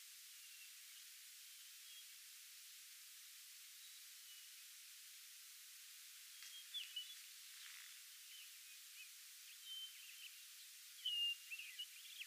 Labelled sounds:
Townsend's Solitaire (Myadestes townsendi)
- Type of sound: flight song